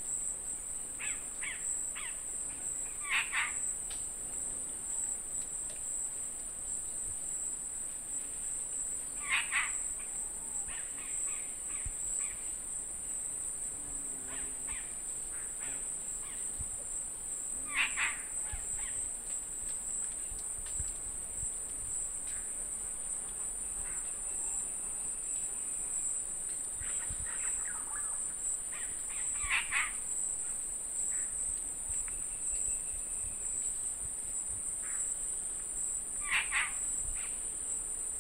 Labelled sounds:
Sulphur-bellied Tyrant-Manakin (Neopelma sulphureiventer)
- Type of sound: song